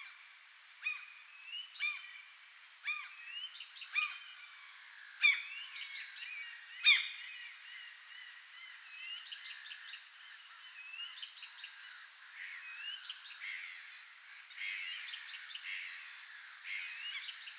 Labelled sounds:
Blyth's Reed Warbler (Acrocephalus dumetorum)
- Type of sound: song